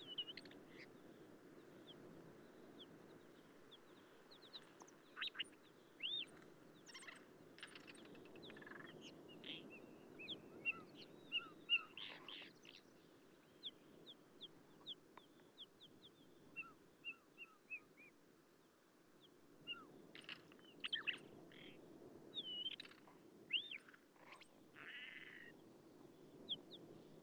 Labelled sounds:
Isabelline Wheatear (Oenanthe isabellina)